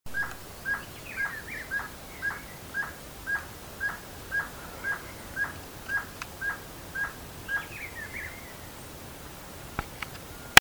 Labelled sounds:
Two-banded Puffbird (Hypnelus bicinctus)
- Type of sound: call
- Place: vereda El Delirio, Orocue, Casanare, Colombia
- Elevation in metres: 130
- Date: 2011-07-17 08:30